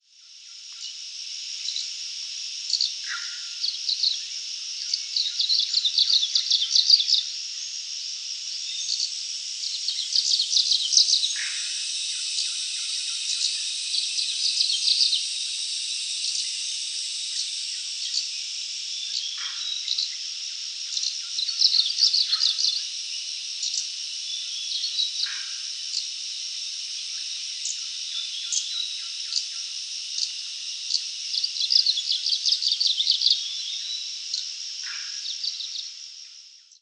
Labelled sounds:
Kamchatka Leaf Warbler (Phylloscopus examinandus)
- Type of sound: call, subsong
- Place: Km 70, Lewa-Waikabubak Hwy, Sumba, Indonesia
- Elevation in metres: 500
- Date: 2016-04-20 10:00